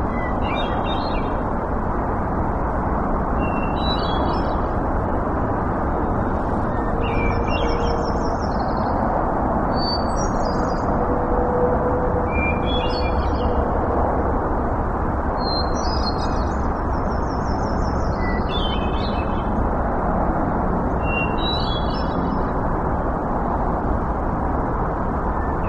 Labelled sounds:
Hermit Thrush (Catharus guttatus)
- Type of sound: song